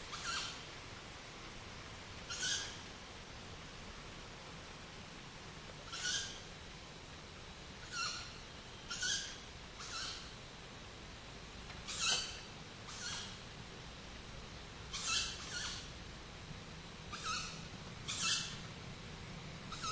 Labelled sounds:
Tawny Owl (Strix aluco)
- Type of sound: begging call